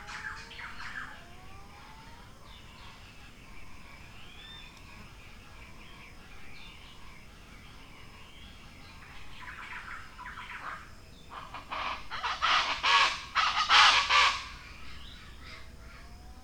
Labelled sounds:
Chaco Chachalaca (Ortalis canicollis)
- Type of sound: call